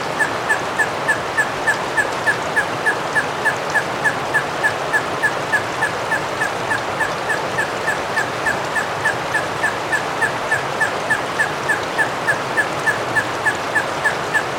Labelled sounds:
Large-footed Tapaculo (Scytalopus macropus)
- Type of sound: song